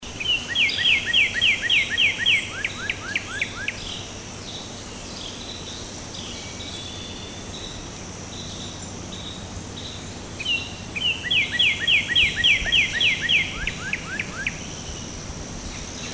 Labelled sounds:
Northern Cardinal (Cardinalis cardinalis)
- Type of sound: song
- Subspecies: cardinalis
- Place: Knoxville, Tennessee, United States
- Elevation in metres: 100
- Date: 2010-07-04